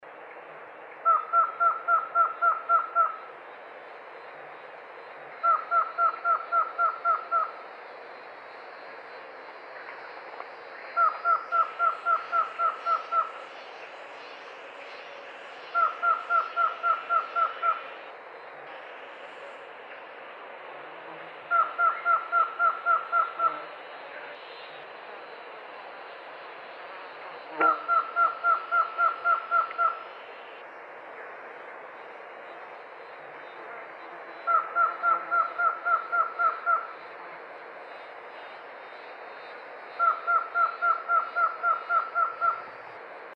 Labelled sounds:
White-shouldered Antshrike (Thamnophilus aethiops)
- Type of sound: song
- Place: Estação Ecológica de Murici, Murici, Alagoas, Brazil
- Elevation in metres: 570
- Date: 2017-10-30 11:40